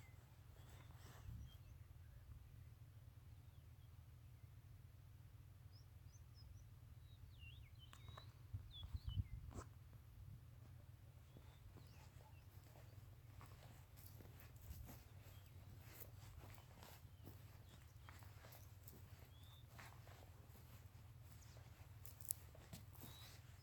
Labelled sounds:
Horned Lark (Eremophila alpestris)